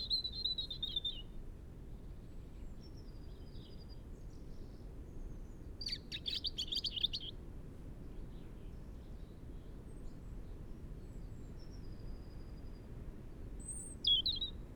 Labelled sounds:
European Robin (Erithacus rubecula)
- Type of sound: song